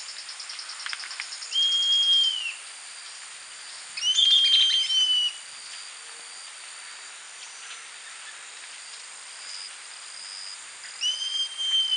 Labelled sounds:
Rusty-margined Flycatcher (Myiozetetes cayanensis)